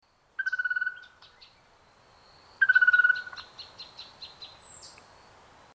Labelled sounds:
Yellow-fronted Tinkerbird (Pogoniulus chrysoconus)
- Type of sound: call
- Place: Samala Camp, Manu Gate North Luangwa NP, Northern Province, Zambia
- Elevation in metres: 1200
- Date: 2023-03-26 10:00